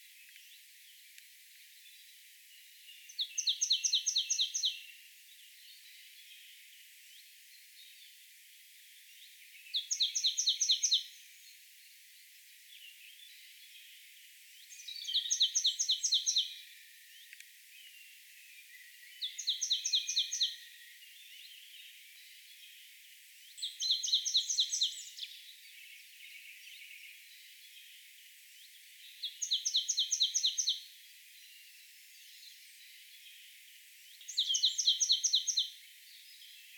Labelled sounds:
Marsh Tit (Poecile palustris)
- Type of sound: song